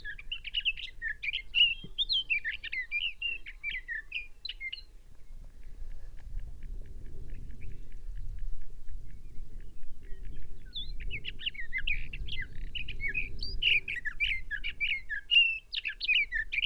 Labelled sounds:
Sage Thrasher (Oreoscoptes montanus)
- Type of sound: song